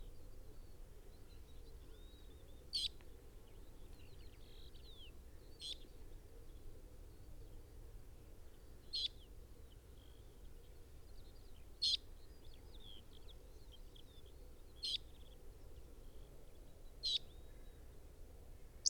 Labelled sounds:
Corn Bunting (Emberiza calandra)
- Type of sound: call, song
- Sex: male
- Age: adult
- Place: Ryedale district (near West Lutton), North Yorkshire, England, United Kingdom
- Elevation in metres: 100
- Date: 2019-07-16 06:35
- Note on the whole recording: Corn bunting call ... song ... not filtered ... parabolic ... background noise